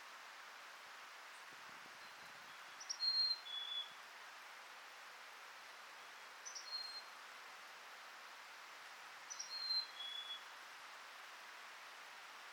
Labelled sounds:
Black-capped Chickadee (Poecile atricapillus)
- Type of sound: song